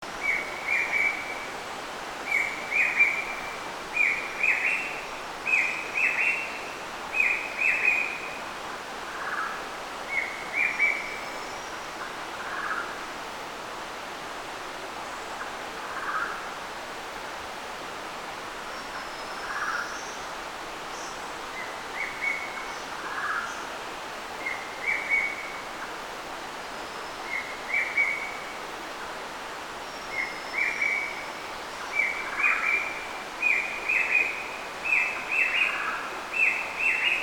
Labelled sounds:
Dark Hawk-Cuckoo (Hierococcyx bocki)
- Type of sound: song
- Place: Mount Kinabalu, Sabah, Borneo, Malaysia
- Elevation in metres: 1540
- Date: 2010-03-19
- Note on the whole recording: This is usually now called Dark Hawk Cuckoo Hierococcyx bocki. It is resident on Mt Kinabalu